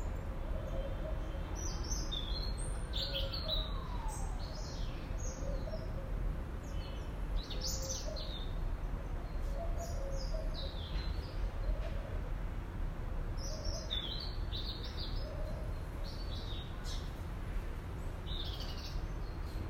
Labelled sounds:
European Robin (Erithacus rubecula)